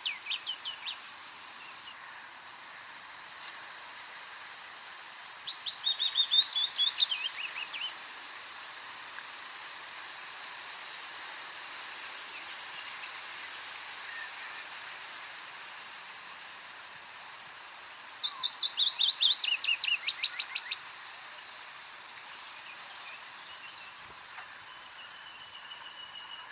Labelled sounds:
Willow Warbler (Phylloscopus trochilus)
- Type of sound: song